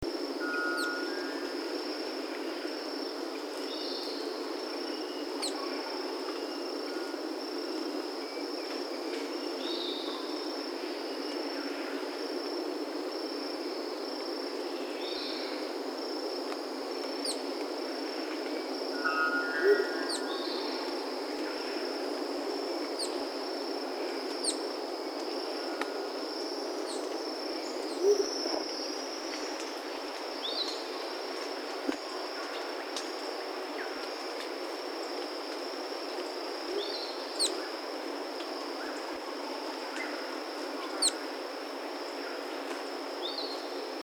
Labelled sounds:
Long-billed Starthroat (Heliomaster longirostris)
- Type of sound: flight call
- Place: Parauapebas, Para, Brazil
- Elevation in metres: 440
- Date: 2011-08-27 10:30